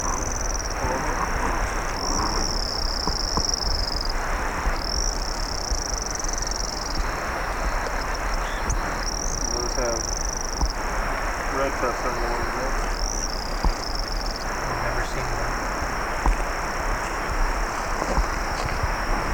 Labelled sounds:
White-tipped Swift (Aeronautes montivagus)
- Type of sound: flight call
- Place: La Escalera, Sierra de Lema, Bolívar, Venezuela
- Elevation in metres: 1300
- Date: 1994-07-10
- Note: A flock of 15-20 individuals overhead